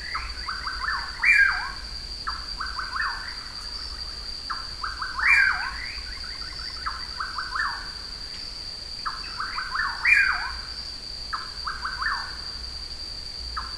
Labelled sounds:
Pauraque (Nyctidromus albicollis)
- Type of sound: song